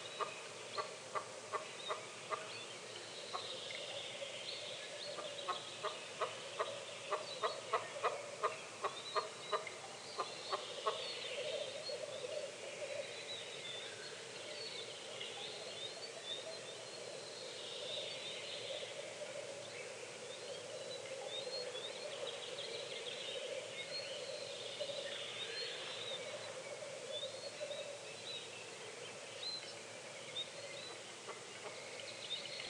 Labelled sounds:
Western Capercaillie (Tetrao urogallus)
- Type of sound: call